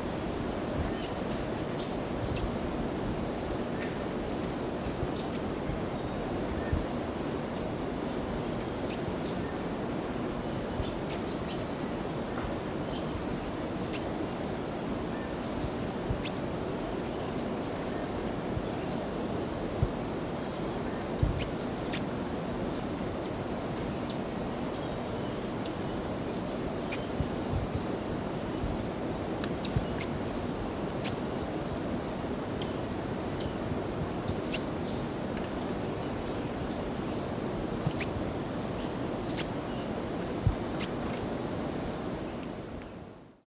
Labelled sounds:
Metallic-green Tanager (Tangara labradorides)